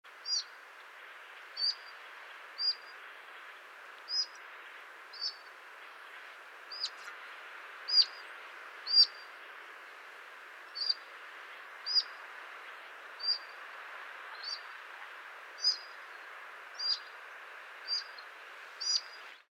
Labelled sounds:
Collared Flycatcher (Ficedula albicollis)
- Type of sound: call
- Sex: male
- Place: Općina Starigrad, Zadarska županija, Croatia
- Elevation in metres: 650
- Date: 2021-08-18 10:00